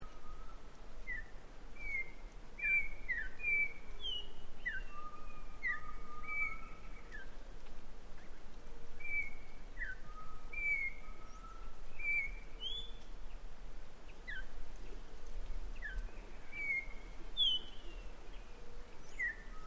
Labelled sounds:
Orange-backed Troupial (Icterus croconotus)
- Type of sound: song
- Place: Pantanal Wildlife Center, MT, Brazil
- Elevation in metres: 110
- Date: 2011-09-02 16:25
- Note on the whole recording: Natural lilting song from bird perched 10m up atop a leafless tree. Habitat is tropical deciduous woodland